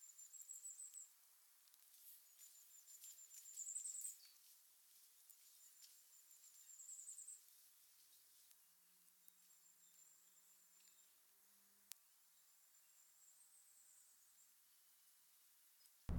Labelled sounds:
Common Firecrest (Regulus ignicapilla)